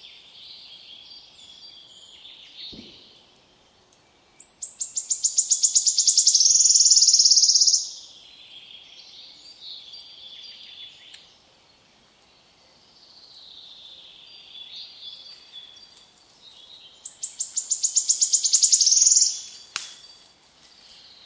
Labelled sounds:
Wood Warbler (Phylloscopus sibilatrix)
- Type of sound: song